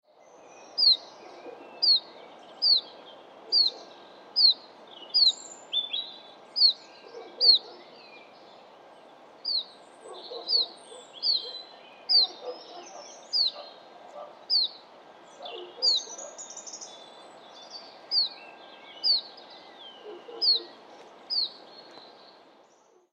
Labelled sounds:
Iberian Chiffchaff (Phylloscopus ibericus)
- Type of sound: call
- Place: Sisalde, Ames, A Coruña, Galicia, Spain
- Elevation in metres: 30
- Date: 2022-03-24 18:00